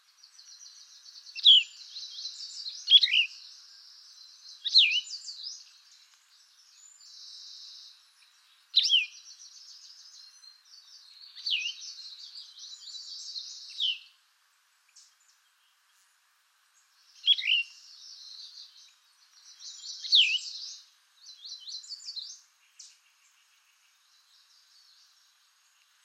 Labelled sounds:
Plumbeous Vireo (Vireo plumbeus)
- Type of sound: song